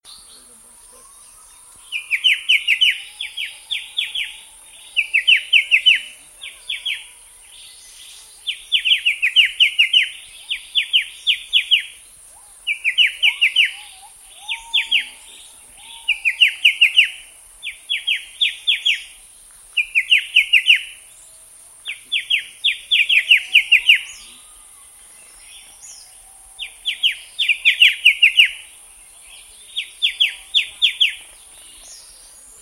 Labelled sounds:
Blyth's Shrike-babbler (Pteruthius aeralatus)
- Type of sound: song
- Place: Kaengkrachan National Park, Thailand
- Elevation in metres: 1000
- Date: 2016-12-14 14:30